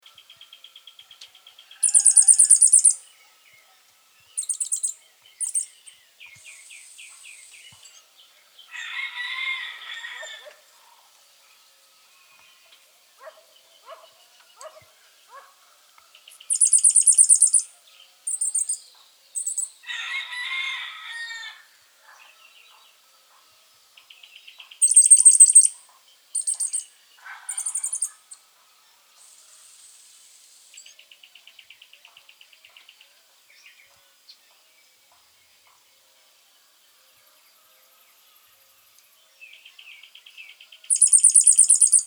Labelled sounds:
Yellow-faced Grassquit (Tiaris olivaceus)
- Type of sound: song
- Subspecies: olivaceus
- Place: Hacienda Cortina, La Guira NP, Pinar del Río, Cuba
- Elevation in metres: 120
- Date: 2015-04-09